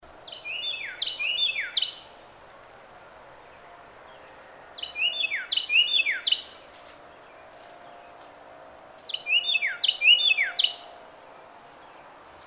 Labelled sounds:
Carolina Wren (Thryothorus ludovicianus)
- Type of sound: song
- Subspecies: ludovicianus
- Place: United States Knoxville, Tennessee, United States
- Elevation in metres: 125
- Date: 2010-05-21